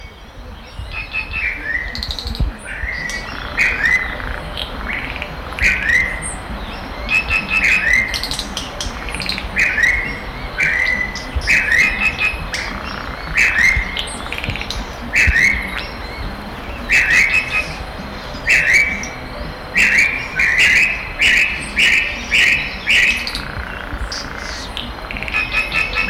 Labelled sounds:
Brown Tinamou (Crypturellus obsoletus)
- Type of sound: song
- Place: La Azulita road, Merida, Venezuela
- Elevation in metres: 1200
- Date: 1995-02-26 07:00
- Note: ID certainty 100%. (Archiv. tape 15 side A track 37 seq. A)